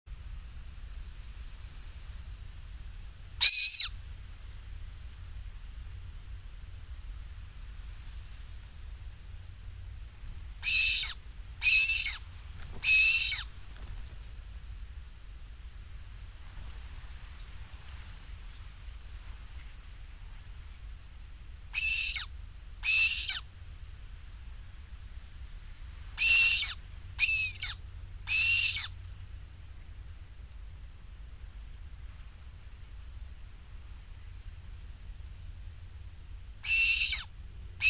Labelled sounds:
Montagu's Harrier (Circus pygargus)
- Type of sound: call
- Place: Sierra Norte de Sevilla (near Gerena), Sevilla, Andalucía, Spain
- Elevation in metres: 60